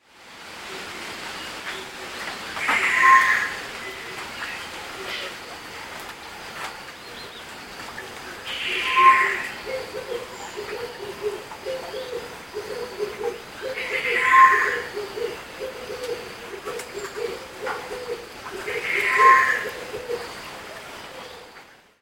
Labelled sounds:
Swamp Boubou (Laniarius bicolor)
- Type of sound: song
- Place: Ngamiland South District, North West, Botswana
- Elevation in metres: 950
- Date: 2014-02-10 8:51
- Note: Duett-Song